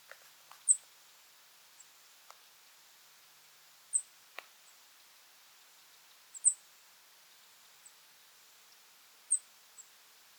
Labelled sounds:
Bachman's Sparrow (Peucaea aestivalis)
- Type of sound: call
- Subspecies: aestivalis
- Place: Three Lakes WMA (Prairie Lakes Unit) Kenansville, Osceola County, Florida, United States
- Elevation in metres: 20
- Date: 2016-12-07 09:30
- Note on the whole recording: Natural vocalizations Clear skies, 23°C, open pine forest with palmetto and grassy understory Recorded using Nokia Lumia 635 with Audio Recorder HiFi app; edited with Audacity: high-pass filter, noise reduction, and volume amplification